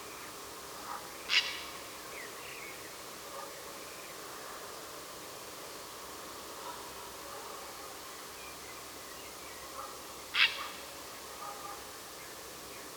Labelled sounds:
Purple Heron (Ardea purpurea)
- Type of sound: nocturnal flight call
- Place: Premià de Mar, Spain
- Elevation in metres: 0
- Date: 2021-05-08 04:30